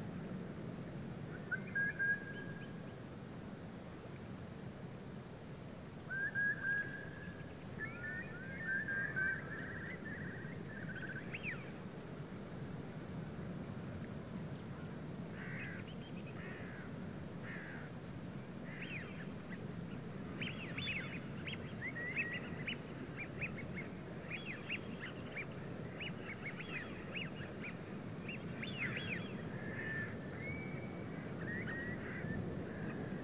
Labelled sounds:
Redwing (Turdus iliacus)
- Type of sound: nocturnal flight call